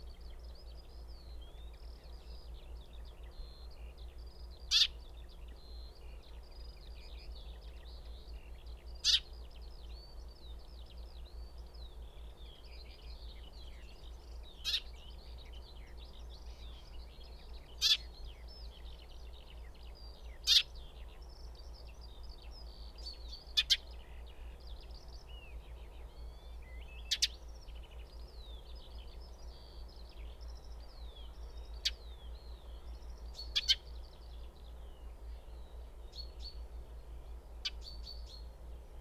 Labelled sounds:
Eurasian Tree Sparrow (Passer montanus)
- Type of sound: call